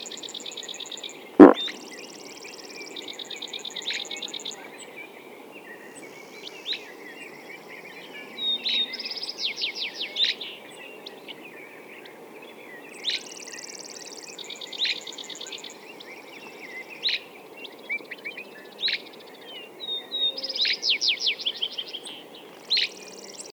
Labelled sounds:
Vesper Sparrow (Pooecetes gramineus)
- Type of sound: song